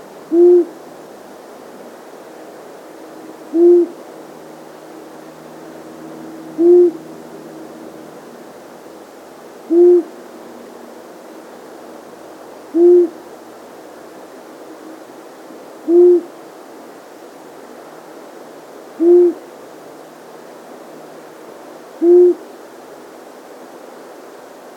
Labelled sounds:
Long-eared Owl (Asio otus)
- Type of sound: song